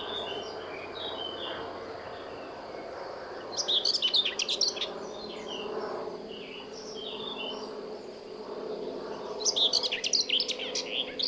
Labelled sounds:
Common Whitethroat (Curruca communis)